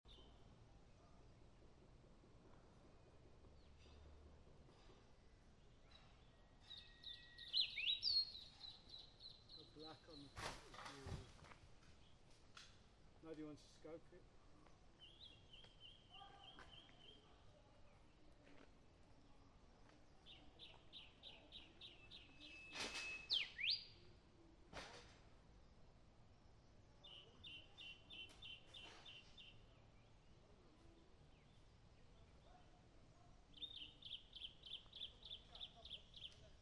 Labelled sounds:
Zappey's Flycatcher (Cyanoptila cumatilis)
- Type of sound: song
- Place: hill park above Pingwu, Sichuan, China
- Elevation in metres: 1400
- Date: 2016-05-31 16:30